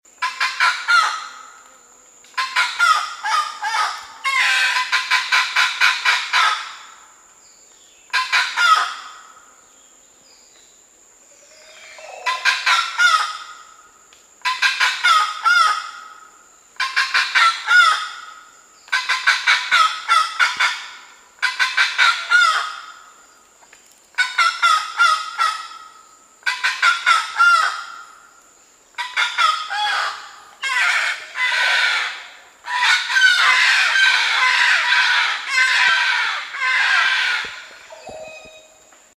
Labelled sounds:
Red-throated Caracara (Ibycter americanus)
- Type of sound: call
- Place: Junglaven Lodge, Amazonas, Venezuela
- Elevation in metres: 120
- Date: 2009-03-10